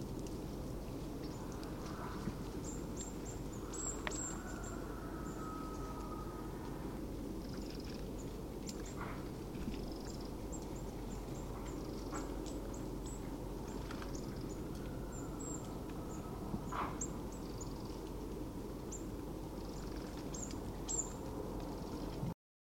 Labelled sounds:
Long-tailed Tit (Aegithalos caudatus)
- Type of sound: call